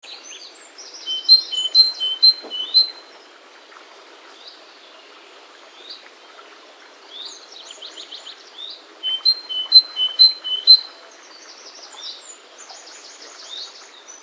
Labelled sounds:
Great Tit (Parus major)
- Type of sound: song
- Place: Augsburg, Siebentischwald, Gassen Geräumt, Germany
- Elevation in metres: 502
- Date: 2011-06-04
- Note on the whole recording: mixed forset